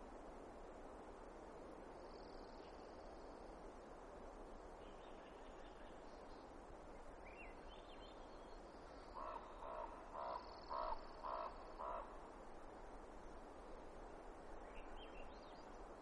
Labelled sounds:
Northern Raven (Corvus corax)
- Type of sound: call